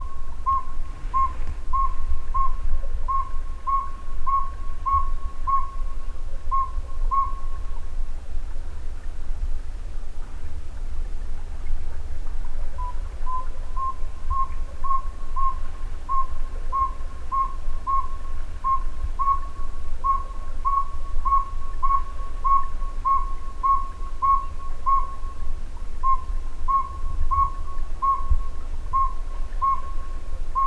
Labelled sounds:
Northern Saw-whet Owl (Aegolius acadicus)
- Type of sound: call
- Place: Buckhorn Campground, San Gabriel Mountains, Los Angeles County, California, United States
- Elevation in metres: 2000
- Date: 2014-01-28 22:26